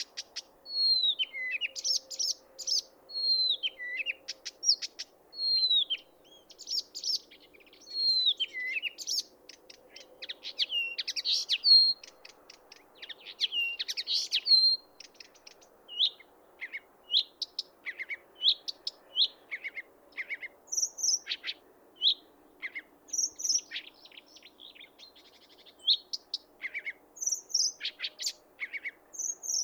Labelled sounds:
Blyth's Reed Warbler (Acrocephalus dumetorum)
- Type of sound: song